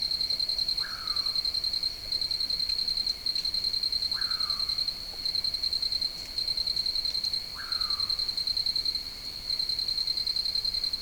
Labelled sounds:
Ocellated Poorwill (Nyctiphrynus ocellatus)
- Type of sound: song